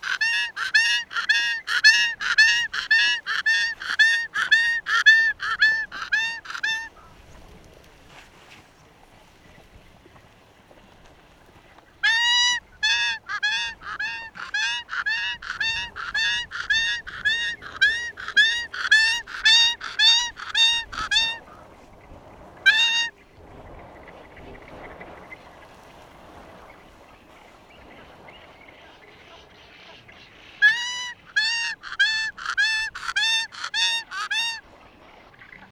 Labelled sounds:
Striated Caracara (Phalcoboenus australis)
- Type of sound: call